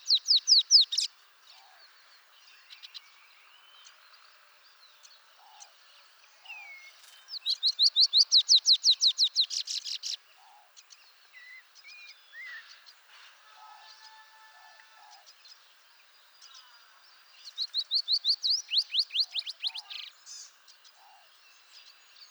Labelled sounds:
Cinnamon-rumped Seedeater (Sporophila torqueola)
- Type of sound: song